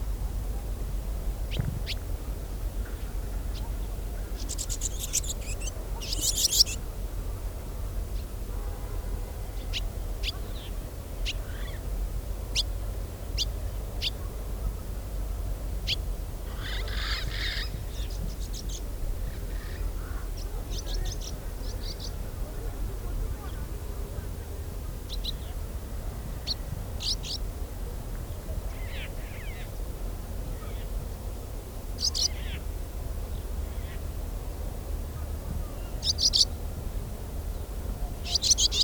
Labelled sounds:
Ethiopian Swallow (Hirundo aethiopica)
- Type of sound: call
- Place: University of Maiduguri, Campus, Nigeria
- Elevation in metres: 320
- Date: 2022-03-04 16:30